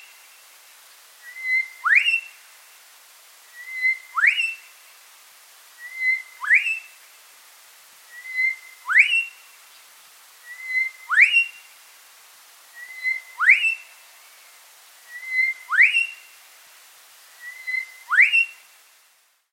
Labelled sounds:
Southern Boubou (Laniarius ferrugineus)
- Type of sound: duet